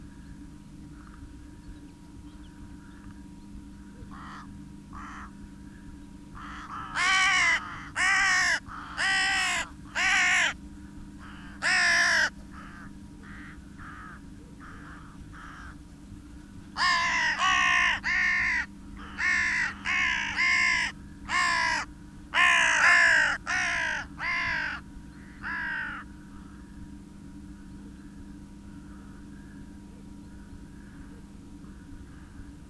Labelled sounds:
Carrion Crow (Corvus corone)
- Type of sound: call, flight call
- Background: Rook (Corvus frugilegus)
- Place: Ryedale District (near Helperthorpe), North Yorkshire, England, United Kingdom
- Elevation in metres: 100
- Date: 2016-12-04 08:25
- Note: Crow calls ... not filtered ... open lavalier mics clipped to sandwich box on field boundary ... background noise